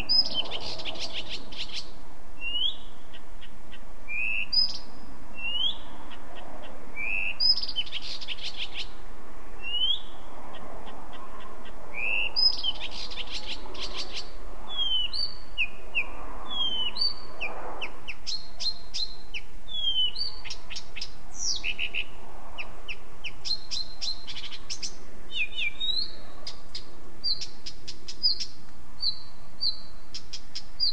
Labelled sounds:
Blyth's Reed Warbler (Acrocephalus dumetorum)
- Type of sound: song